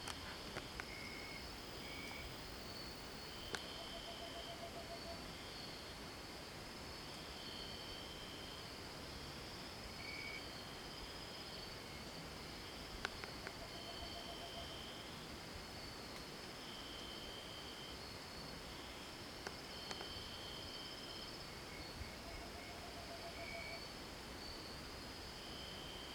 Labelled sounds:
Whiskered Screech Owl (Megascops trichopsis)
- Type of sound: song
- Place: Chalatenango, El Salvador
- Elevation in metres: 1400
- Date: 2016-12-14 02:30